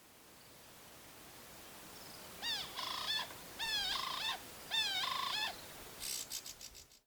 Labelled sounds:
Ring-necked Dove (Streptopelia capicola)
- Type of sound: call
- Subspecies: somalica
- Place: Las Geel, Woqooyi Galbeed, Somaliland, Somalia
- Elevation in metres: 1000
- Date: 2014-04-05 10:30
- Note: Call upon landing on a branch